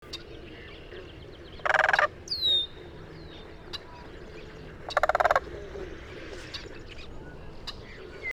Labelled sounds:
Sandhill Crane (Antigone canadensis)
- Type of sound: call
- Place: Vernon Marsh, Waukesha County, Wisconsin, United States
- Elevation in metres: 276
- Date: 2009-06-14 06:00